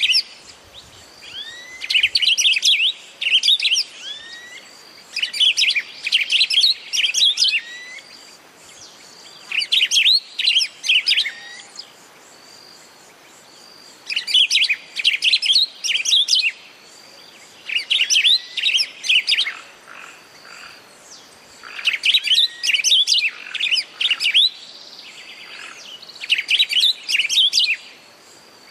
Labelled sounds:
Black-throated Saltator (Saltatricula atricollis)
- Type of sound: song